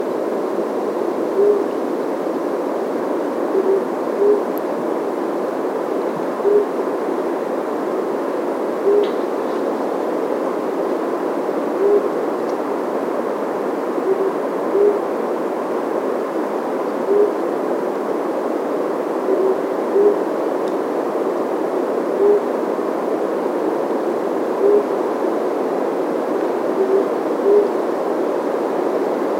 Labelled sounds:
Flammulated Owl (Psiloscops flammeolus)
- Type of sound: song
- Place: Cedar Spring, San Gabriel Mountains, Los Angeles County, California, United States
- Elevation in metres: 2100
- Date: 2020-05-02 21:26